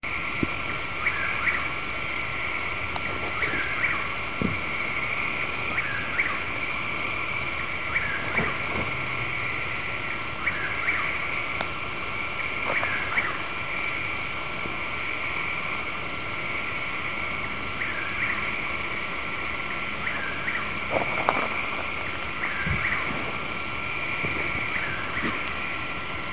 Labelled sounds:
Chuck-will's-widow (Antrostomus carolinensis)
- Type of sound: song
- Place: Sharonville State Game Area, Norvell Township, Jackson County, Michigan, United States
- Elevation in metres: 300
- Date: 2017-05-27 21:36
- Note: Recorded May 27, 2017 at Sharonville State Game Area, Norvell Township, Jackson County, MI. (c) Don & Robyn Henise. Recorded with Samsung S6 phone. Converted to mp3 format, amplified using Audacity